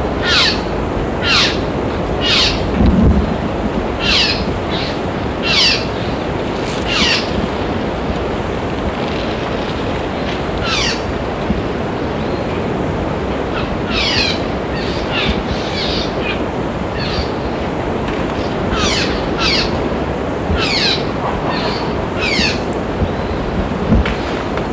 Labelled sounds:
Pitcairn Reed Warbler (Acrocephalus vaughani)
- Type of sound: song